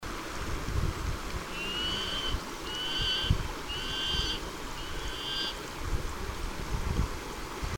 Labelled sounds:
Peregrine Falcon (Falco peregrinus)
- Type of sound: call
- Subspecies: peregrinator
- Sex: female
- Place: Kota Range, Nainital, Uttarakhand, India
- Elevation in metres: 480
- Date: 2015-02-06 07:30